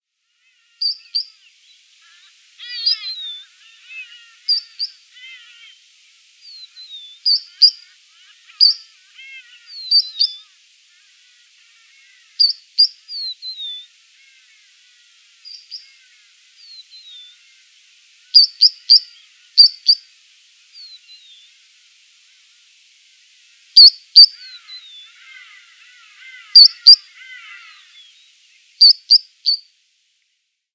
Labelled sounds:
Three-banded Plover (Charadrius tricollaris)
- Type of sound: call
- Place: JB Marks Local Municipality, Southern DC, North West, South Africa
- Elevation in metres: 1400
- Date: 2019-09-17 05:00
- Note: Bird calling from tiny rivulet. Still pitch dark